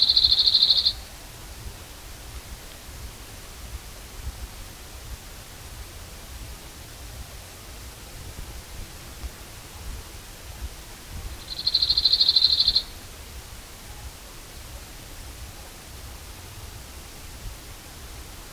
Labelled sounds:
Cirl Bunting (Emberiza cirlus)
- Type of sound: song